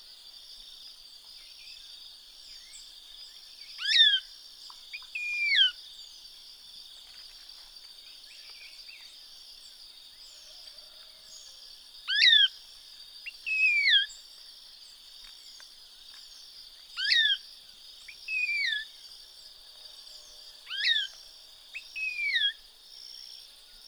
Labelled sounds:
Maranon Spinetail (Synallaxis maranonica)
- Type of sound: song